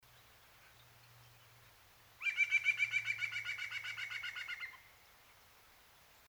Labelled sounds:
Iberian Green Woodpecker (Picus sharpei)
- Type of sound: song
- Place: Alto Guadalquivir (near Villafranca de Córdoba), Córdoba, Andalucía, Spain
- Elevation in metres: 170
- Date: 2018-03-22